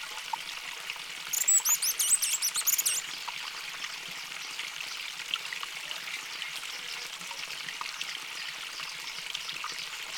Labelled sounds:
Rainbow-bearded Thornbill (Chalcostigma herrani)
- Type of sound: Song
- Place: Morona-Santiago: upper Gualaceo-Limón road, Ecuador
- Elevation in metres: 3100
- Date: 2011-01-01
- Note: One bird singing from a small bush along the roadside